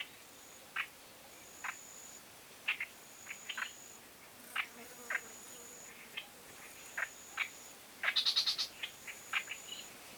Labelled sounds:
Clamorous Reed Warbler (Acrocephalus stentoreus)